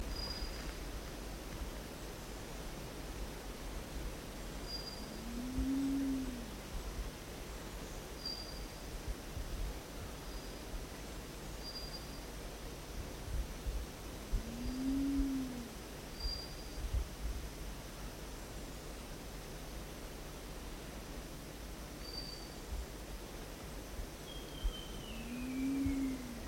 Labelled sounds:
Pink-headed Imperial Pigeon (Ducula rosacea)
- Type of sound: song
- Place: Lore, East Timor
- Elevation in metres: 50
- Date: 2005-05-11